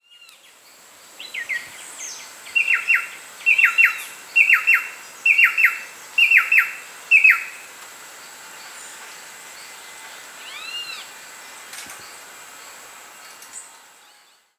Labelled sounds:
Buff-breasted Wren (Cantorchilus leucotis)
- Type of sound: song
- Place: Kourou, Guatemala, French Guiana
- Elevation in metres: 10
- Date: 2020-02-21 18:00